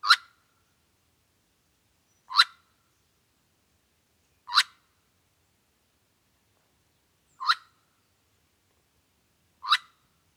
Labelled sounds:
Little Wattlebird (Anthochaera chrysoptera)
- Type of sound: call